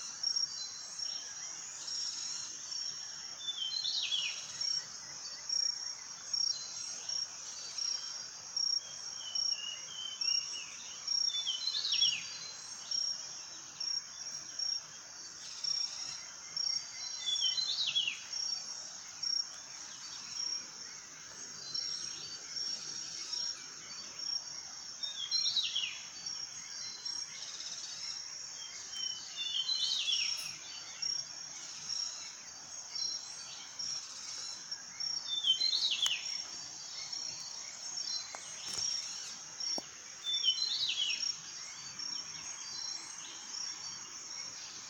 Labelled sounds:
Rufous-breasted Wren (Pheugopedius rutilus)
- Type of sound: song